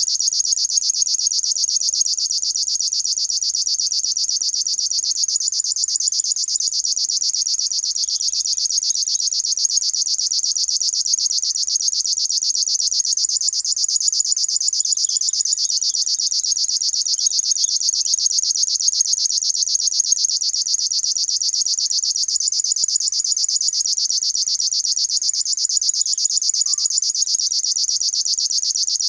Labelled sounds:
River Warbler (Locustella fluviatilis)
- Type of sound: song